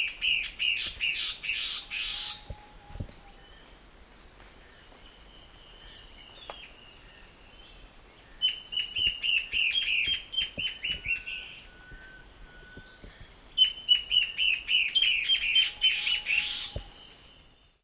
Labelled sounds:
Peruvian Warbling Antbird (Hypocnemis peruviana)
- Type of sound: call